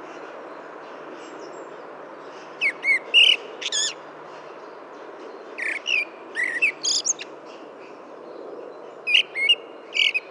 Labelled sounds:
Common Blackbird (Turdus merula)
- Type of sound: song